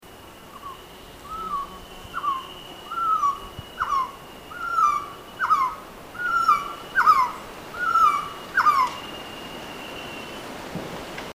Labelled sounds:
White-tipped Quetzal (Pharomachrus fulgidus)
- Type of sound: song
- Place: PM Colombia El Dorado, Colombia
- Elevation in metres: 1900
- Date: 2010-04-24 1:30